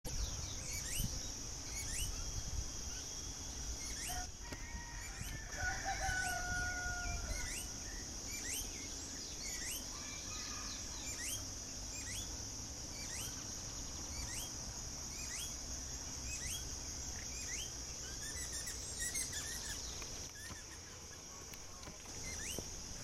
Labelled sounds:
Green-backed Becard (Pachyramphus viridis)
- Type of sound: call, song
- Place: Porciúncula, Rio de Janeiro, Brazil
- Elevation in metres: 700
- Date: 2015-12-12 07:00